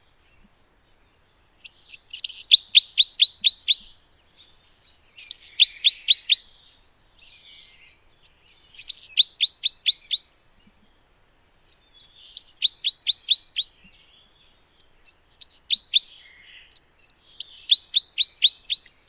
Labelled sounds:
Red Crossbill (Loxia curvirostra)
- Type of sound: song